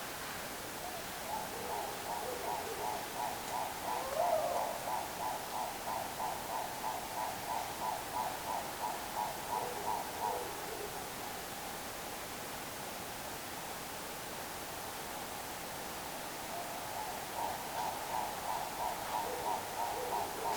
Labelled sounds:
Livingstone's Turaco (Tauraco livingstonii)
- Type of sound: song
- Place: Suni camp, Chita Forest, southern Udzungwa Scarp, Tanzania
- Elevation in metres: 1502
- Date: 2019-07-15 07:07